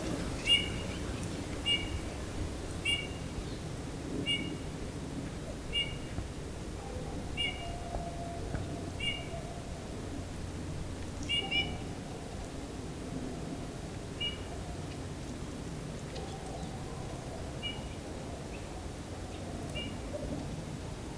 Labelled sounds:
Eurasian Bullfinch (Pyrrhula pyrrhula)
- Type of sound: call
- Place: Truskaw, near Warsaw, central Poland, Poland
- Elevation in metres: 80
- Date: 2017-01-16 09:30
- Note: 3male, 1 female, eating on the ground